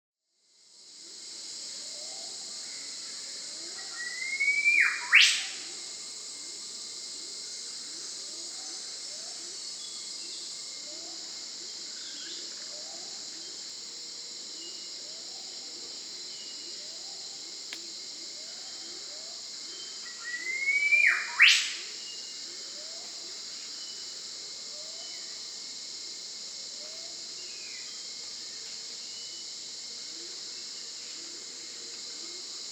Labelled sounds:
Eastern Whipbird (Psophodes olivaceus)
- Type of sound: song
- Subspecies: lateralis
- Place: Wooroonooran, Tablelands Regional, Queensland, Australia
- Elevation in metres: 700
- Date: 2020-01-18 08:00